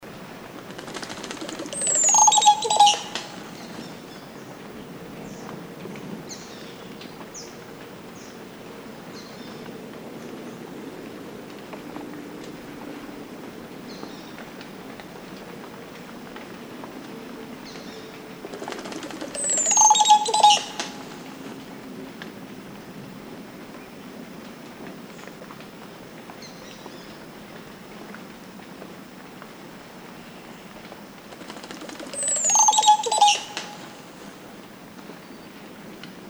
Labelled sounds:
Green Oropendola (Psarocolius viridis)
- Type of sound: call, song
- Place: São Gabriel da Cachoeira, Amazonas, Brazil
- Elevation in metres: 70
- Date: 1998-12-18 07:32
- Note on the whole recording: Estrada dos Tapajós (left bank of Rio Negro) - white sand forest edge - song of one male displaying to two females in isolated tall tree with nests - just before singing the male fluttered its wings, sang while bending forward till hanging below branch, and then fluttered wings again as it returned to an upright position